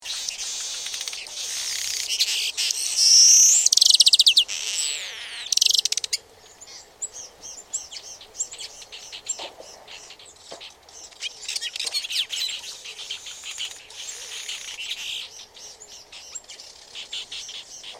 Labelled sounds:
Village Weaver (Ploceus cucullatus)
- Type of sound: song
- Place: Speke Bay Lodge, Tanzania
- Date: 2007-05-20
- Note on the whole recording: Song of group of weavers singing at nesting site